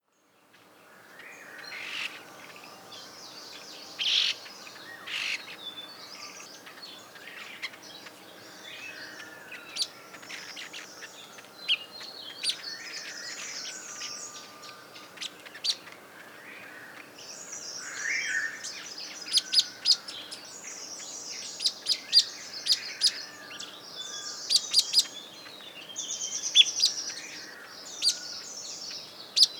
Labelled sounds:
Bar-throated Minla (Actinodura strigula)
- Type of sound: call
- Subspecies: castanicauda
- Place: Doi Inthanon National Park, Summit, Thailand
- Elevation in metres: 2500
- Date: 2021-03-26 06:20